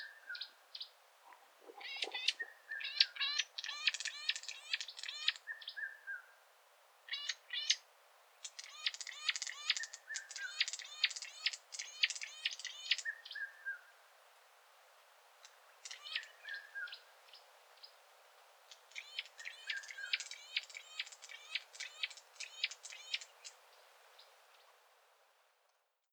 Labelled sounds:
Green-backed Camaroptera (Camaroptera brachyura)
- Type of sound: call